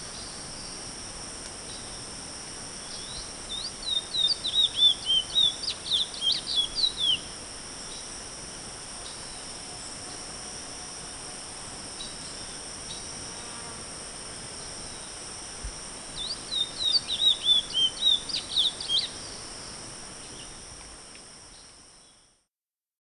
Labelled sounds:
Chestnut-bellied Seed Finch (Sporophila angolensis)
- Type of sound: song